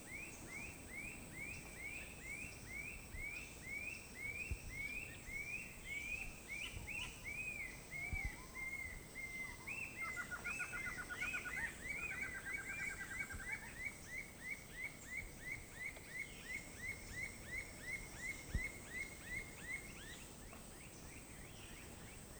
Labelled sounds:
Black-breasted Puffbird (Notharchus pectoralis)
- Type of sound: song